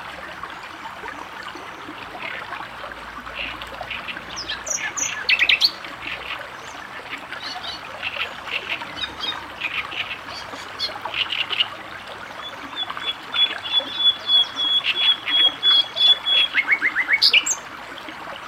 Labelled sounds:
Common Nightingale (Luscinia megarhynchos)
- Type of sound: song